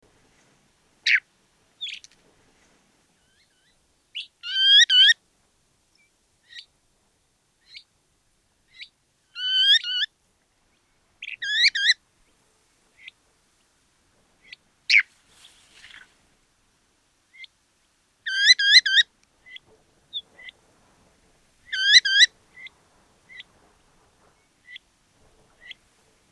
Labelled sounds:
Stilt Sandpiper (Calidris himantopus)
- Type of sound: call
- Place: Dalton Highway, Mile 405 Pipeline Access Road, North Slope Borough, Alaska, United States
- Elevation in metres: 30
- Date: 2014-07-02 18:40
- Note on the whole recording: alarm calls from the same pair as in XC203562